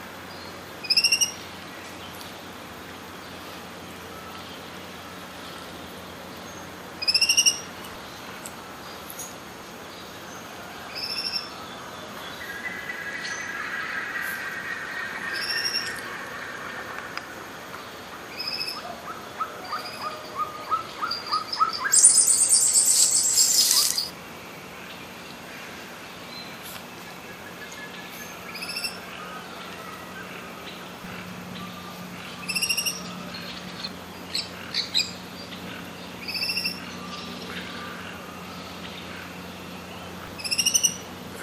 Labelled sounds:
Ferruginous Pygmy Owl (Glaucidium brasilianum)
- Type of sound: call
- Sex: female, male
- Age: adult
- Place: Setor Samambaia, mata seca, perto da UFG-Agronomia, Goiânia-Goiás, Brazil
- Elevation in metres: 750
- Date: 2021-08-28 6:34
- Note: A ave estava pousada emitindo esse com que parece um grilo e o macho do outro lado produzia o mesmo som. Súbito ele chegou e acasalou enquanto o casal produzia sons diferentes. Rapidamente ele saiu e o casal continuou cantando a mesma vocalização por um tempo